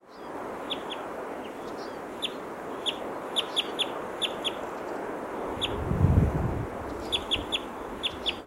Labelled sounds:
Parrot Crossbill (Loxia pytyopsittacus)
- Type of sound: call
- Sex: male
- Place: Kõrgessaare Parish, Hiiumaa, Estonia
- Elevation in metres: 20
- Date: 2016-04-14 16:00